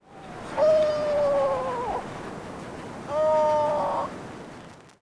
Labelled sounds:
Zino's Petrel (Pterodroma madeira)
- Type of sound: call
- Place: Pico do Arieiro, Madeira, Portugal
- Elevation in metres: 1700
- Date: 2016-05-03 23:00